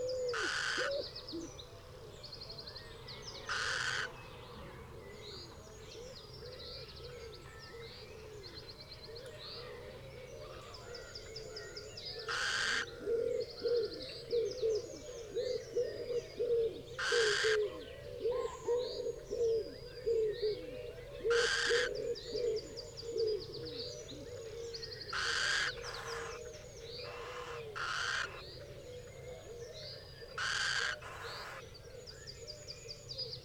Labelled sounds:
Little Owl (Athene noctua)
- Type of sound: call